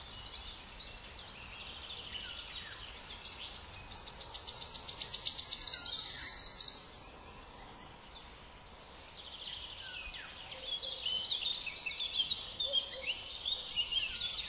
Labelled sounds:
Wood Warbler (Phylloscopus sibilatrix)
- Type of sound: song
- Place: Gmina Twardogóra (near Nowa Wieś Goszczańska), Oleśnica County, Lower Silesian Voivodeship, Poland
- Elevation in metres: 130
- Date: 2014-05-04 08:11